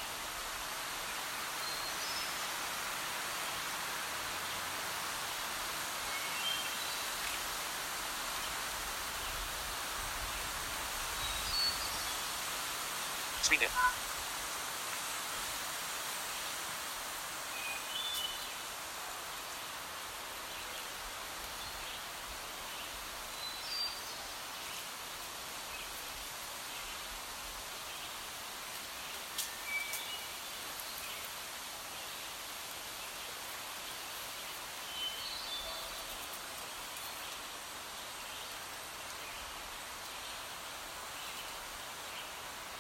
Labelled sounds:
Hermit Thrush (Catharus guttatus)
- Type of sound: song